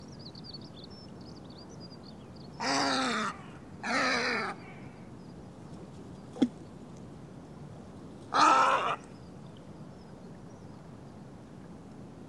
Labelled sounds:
Little Egret (Egretta garzetta)
- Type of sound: flight call
- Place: Ballyvoge, Cork, County Cork, Ireland
- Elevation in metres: 50
- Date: 2022-05-07 07:30